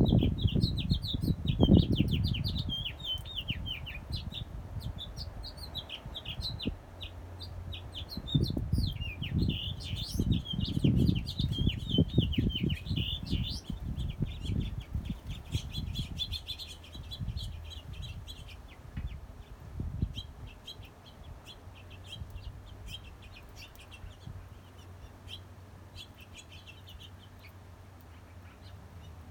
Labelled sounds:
House Finch (Haemorhous mexicanus)